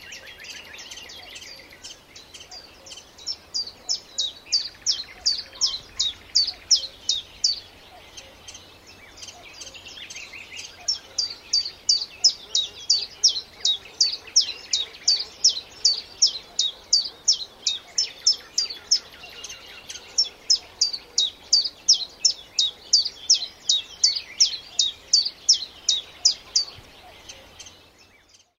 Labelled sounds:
Common Chiffchaff (Phylloscopus collybita)
- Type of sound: song